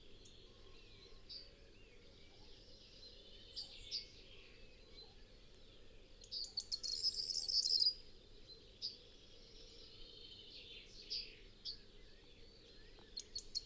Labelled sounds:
Corn Bunting (Emberiza calandra)
- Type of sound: song